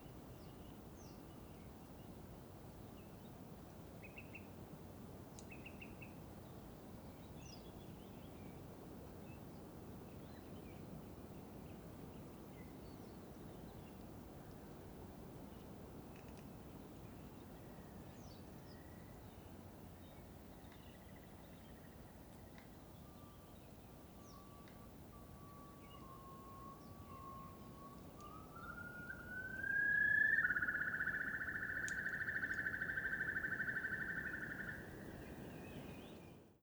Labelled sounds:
Eurasian Whimbrel (Numenius phaeopus)
- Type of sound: song